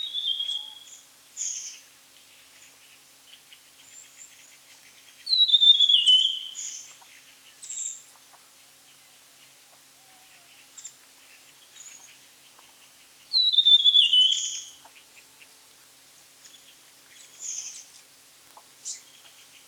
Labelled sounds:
Rufous Sibia (Heterophasia capistrata)
- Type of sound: song